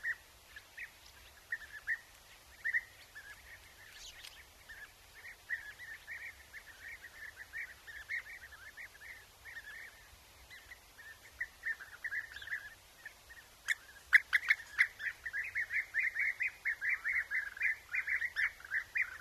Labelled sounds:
European Bee-eater (Merops apiaster)